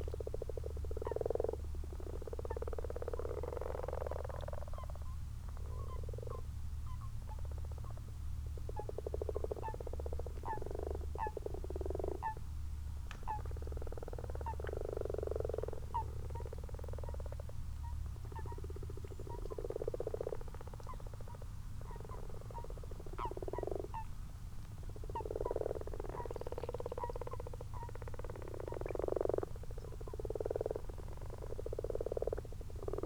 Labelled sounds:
Common Frog (Rana temporaria)
- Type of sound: advertisement call